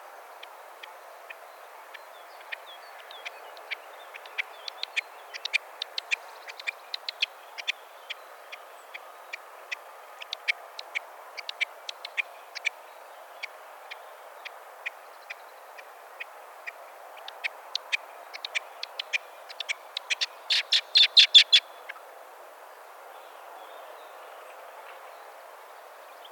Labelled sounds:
Rock Partridge (Alectoris graeca)
- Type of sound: song